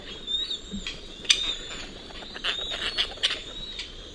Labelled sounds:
White-tailed Tropicbird (Phaethon lepturus)
- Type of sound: call
- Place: Grand Anse Praslin, Seychelles
- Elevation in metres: 30
- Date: 2017-10-24 09:30